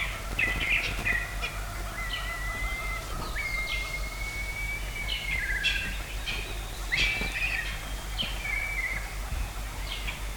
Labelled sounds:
Yellow-billed Kite (Milvus aegyptius)
- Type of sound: song
- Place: Kruger Park (near Kruger National Park), Mopani, Limpopo, South Africa
- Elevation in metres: 320
- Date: 2021-09-14 05:30